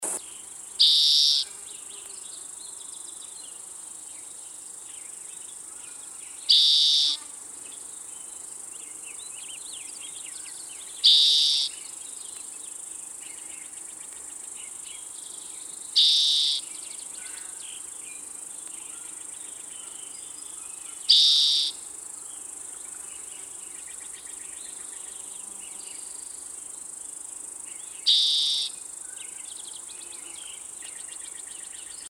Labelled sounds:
Spotted Towhee (Pipilo maculatus)
- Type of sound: call
- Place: Antelope Valley, Sierra County, California, United States
- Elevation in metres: 1500
- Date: 2000-06-15 09:22